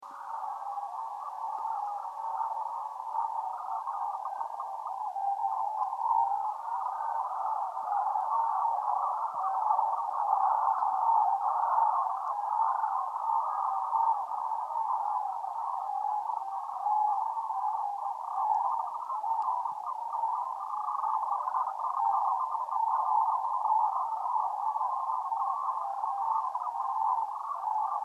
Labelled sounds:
Sandhill Crane (Antigone canadensis)
- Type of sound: call
- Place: Whitewater Draw WA, near McNeal, Cochise Co, Arizona, United States
- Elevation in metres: 1200
- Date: 2020-03-23